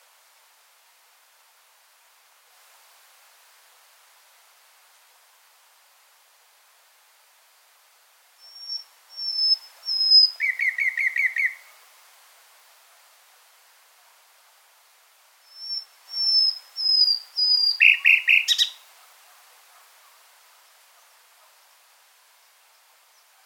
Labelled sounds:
Common Nightingale (Luscinia megarhynchos)
- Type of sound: song